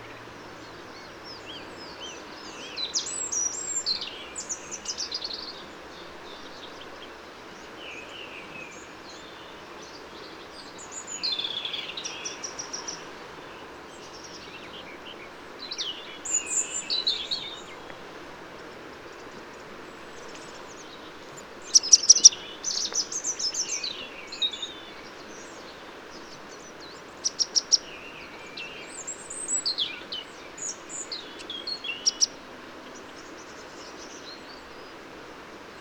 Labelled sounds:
Marsh Tit (Poecile palustris)
- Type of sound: song
- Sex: male
- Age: adult
- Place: Arrondissement de Vichy (near Le Breuil), Allier, Auvergne-Rhône-Alpes, France
- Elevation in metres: 340
- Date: 2022-02-18 08:30